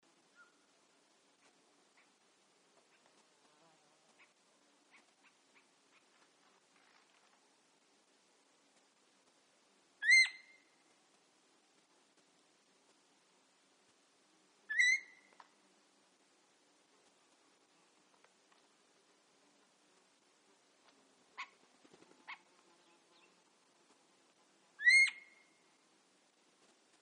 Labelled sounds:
Canada Jay (Perisoreus canadensis)
- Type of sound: call
- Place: Birch Creek, Alaska, United States
- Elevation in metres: 420
- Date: 2013-07-06 08:52